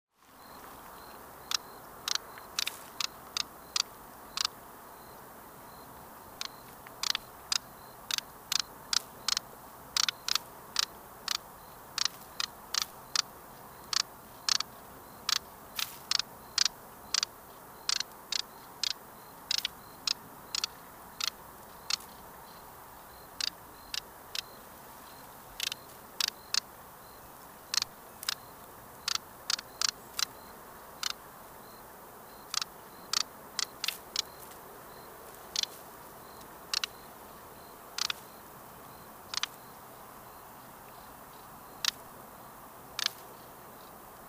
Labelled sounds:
Wrentit (Chamaea fasciata)
- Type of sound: call
- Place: Monument Rd and nearby trails, Tijuana River Valley, San Diego, California, United States
- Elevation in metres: 10
- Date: 2019-10-20 07:48